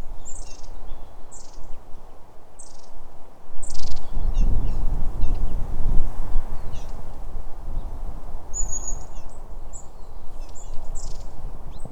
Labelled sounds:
Long-tailed Tit (Aegithalos caudatus)